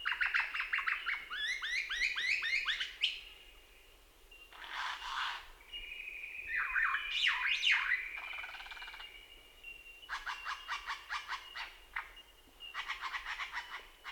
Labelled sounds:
Superb Lyrebird (Menura novaehollandiae)
- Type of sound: song